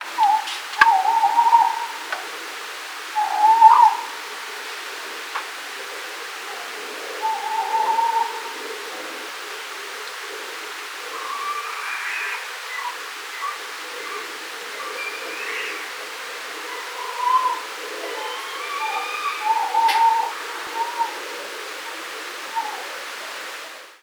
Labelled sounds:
Tawny Owl (Strix aluco)
- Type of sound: call, song
- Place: Ioannina (near Chionades), Epirus, Decentralized Administration of Epirus and Western Macedonia, Greece
- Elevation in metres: 1200
- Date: 2016-06-09 22:40